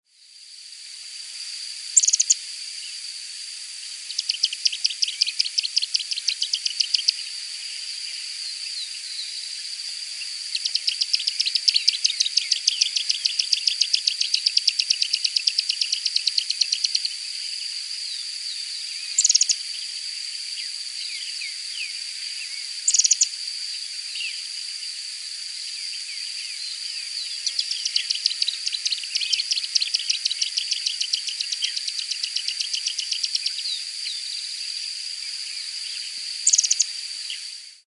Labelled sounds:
White-crested Tyrannulet (Serpophaga subcristata)
- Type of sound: song
- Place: Mercedes, Corrientes, Argentina
- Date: 1999-11-29